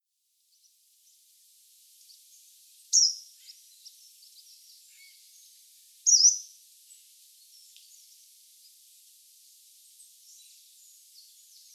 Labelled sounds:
Yellow-browed Warbler (Phylloscopus inornatus)
- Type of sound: call, contact roep
- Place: De Cocksdorp, Texel, Noord-Holland, Netherlands
- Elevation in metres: 0
- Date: 2016-10-08 10:00